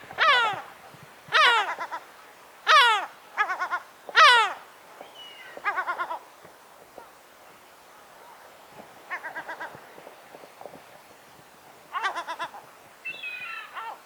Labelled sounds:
Yellow-legged Gull (Larus michahellis)
- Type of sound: flight call
- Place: Hyères, Var, Provence-Alpes-Côte d'Azur, France
- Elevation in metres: 60
- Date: 2017-06-20 07:00